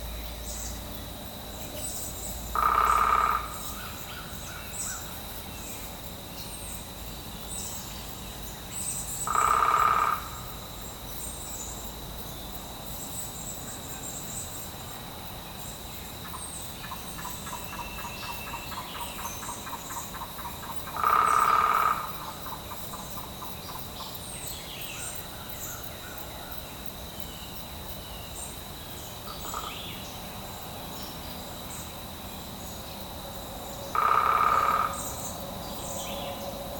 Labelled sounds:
Hairy Woodpecker (Leuconotopicus villosus)
- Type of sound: call